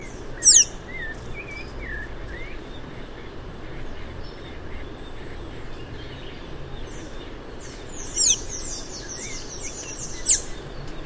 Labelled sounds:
Blue-grey Tanager (Thraupis episcopus)
- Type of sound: call
- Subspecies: episcopus
- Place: Mecayapan, Mecayapan, Veracruz, Mexico
- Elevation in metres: 320
- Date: 2017-06-26 19:00